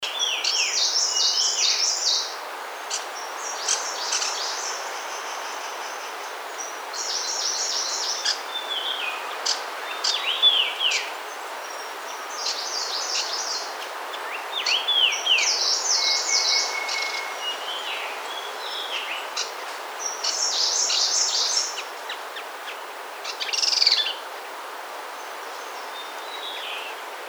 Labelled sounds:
Indochinese Fulvetta (Fulvetta danisi)
- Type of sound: call, song
- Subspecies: bidoupensis
- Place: Mt Bidoup peak, Vietnam
- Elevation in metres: 2280
- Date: 2014-03-06 07:40
- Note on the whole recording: Short rasping calls can be heard throughout the track, whilst there are two song phrases, the first at about 0:24 s